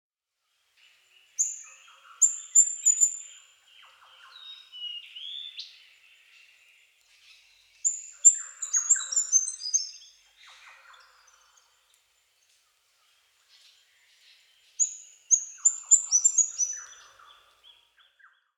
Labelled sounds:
Rufous Fantail (Rhipidura rufifrons)
- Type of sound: song
- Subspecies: intermedia
- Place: Cook's Hut Camping Area, Iron Range National Park, Queensland, Australia
- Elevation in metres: 40
- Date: 2018-08-28 07:00